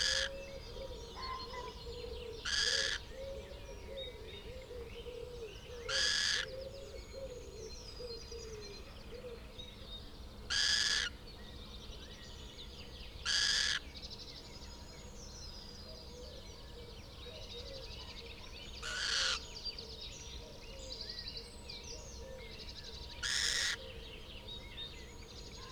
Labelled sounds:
Little Owl (Athene noctua)
- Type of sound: call